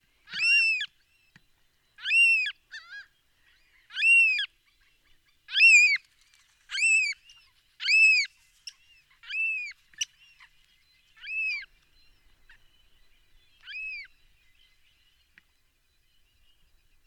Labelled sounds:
American Oystercatcher (Haematopus palliatus)
- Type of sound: flight call
- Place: Paredones, Ahome, Sinaloa, Mexico
- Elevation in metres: 0
- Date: 2020-06-25 20:00